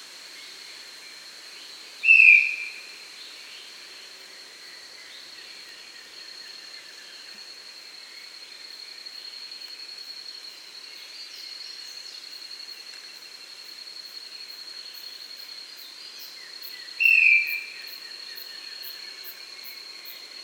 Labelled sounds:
Brown Tinamou (Crypturellus obsoletus)
- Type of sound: call